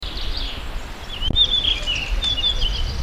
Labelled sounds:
Blue Rock Thrush (Monticola solitarius)
- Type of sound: song
- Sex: male
- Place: Monfragüe (near Malpartida de Plasencia), Cáceres, Extremadura, Spain
- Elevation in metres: 280
- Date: 2014-05-15 11:00
- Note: Male crossing the road above our heads while singing. High rocks and cliffs surrounded by mediterranean vegetation above the Tagus River